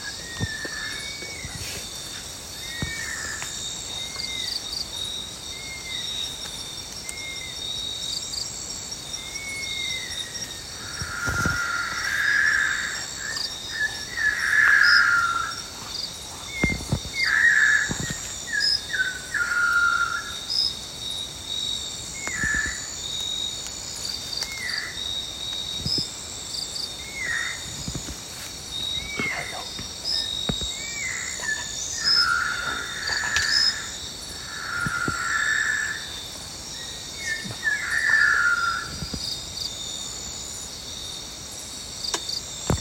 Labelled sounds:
Mindoro Hawk-Owl (Ninox mindorensis)
- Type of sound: song